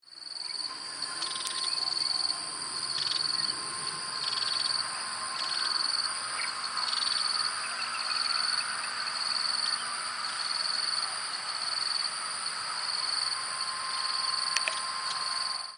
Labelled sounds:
Black-browed Reed Warbler (Acrocephalus bistrigiceps)
- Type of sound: call
- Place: Tuas South, Singapore
- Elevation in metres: -20
- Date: 2019-11-11 08:00